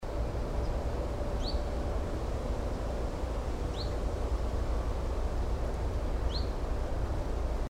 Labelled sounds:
Common Chiffchaff (Phylloscopus collybita)
- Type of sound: call
- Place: Hel, Powiat pucki, Pomorskie, Poland
- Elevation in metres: 0
- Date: 2022-10-19 07:30